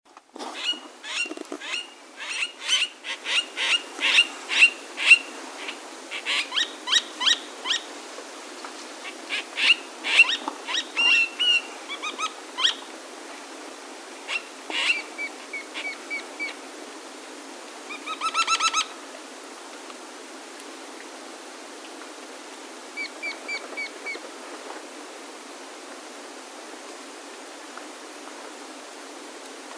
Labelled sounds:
Northern Mountain Cacique (Cacicus leucoramphus)
- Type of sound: call
- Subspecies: peruvianus
- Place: West slope Cerro Huicsacunga, Amazonas dept., Peru
- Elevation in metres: 2500
- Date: 2008-07-15 16:30
- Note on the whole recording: Response to playback (XC171775) by a pair perched in a small tree about 4-6m up in low temperate cloudforest. A photo of a bird collected nearby here: